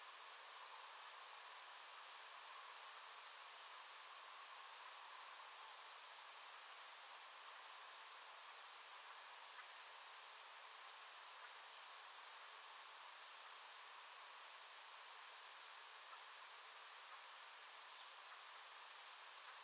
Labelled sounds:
Brant Goose (Branta bernicla)
- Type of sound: nocturnal flight call
- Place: Arrondissement de Caen (near Feuguerolles-Bully), Calvados, Normandie, France
- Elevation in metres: 60
- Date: 2021-09-30 01:19